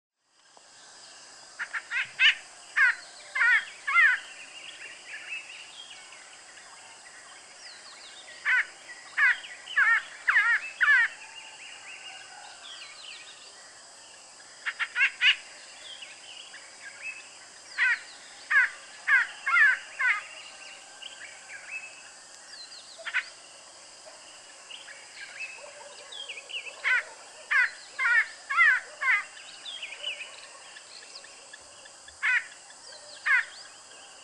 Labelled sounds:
Yellow-bellied Greenbul (Chlorocichla flaviventris)
- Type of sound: call
- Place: Okavango river area, Rundu, Namibia
- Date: 2016-11-17 5:30